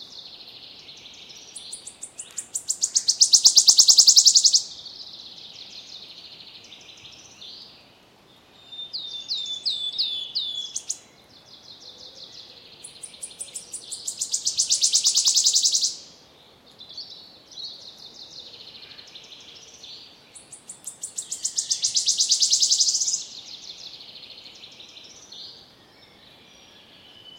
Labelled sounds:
Wood Warbler (Phylloscopus sibilatrix)
- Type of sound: song